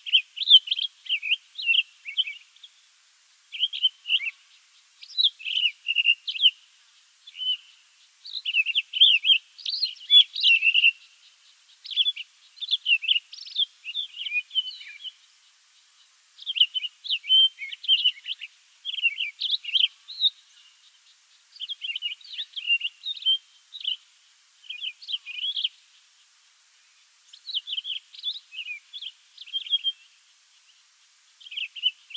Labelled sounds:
Townsend's Solitaire (Myadestes townsendi)
- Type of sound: song